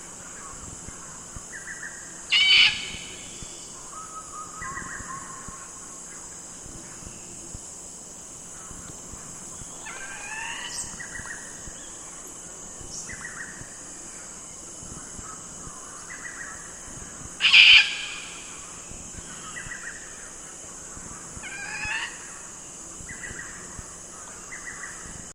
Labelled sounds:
Sulphur-crested Cockatoo (Cacatua galerita)